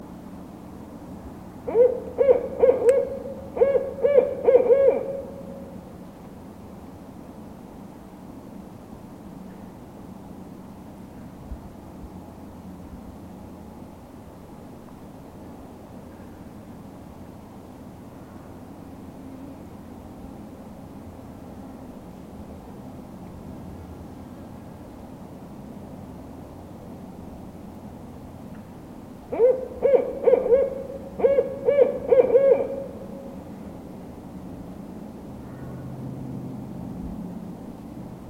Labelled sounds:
Barred Owl (Strix varia)
- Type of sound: song
- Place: Kennebec Road, Hampden, Penobscot County, Maine, United States
- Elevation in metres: 60
- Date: 2017-07-22 22:25
- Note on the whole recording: Seen when it flew in silently in response to playback. Recorded and seen in a grove of white pines. Recorded at a distance of about 30 meters. Edits to the file: trimmed and normalized to -3 dB. Equipment: Sony PCM-M10 and a Sennheiser ME67